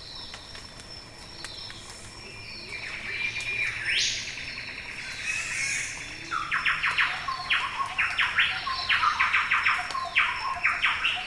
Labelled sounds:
Chowchilla (Orthonyx spaldingii)
- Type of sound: song